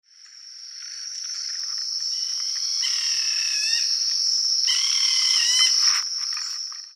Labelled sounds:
Boat-billed Flycatcher (Megarynchus pitangua)
- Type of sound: call
- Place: Rio Atoyak, Mexico
- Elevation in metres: 600
- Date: 2016-03-01 17:30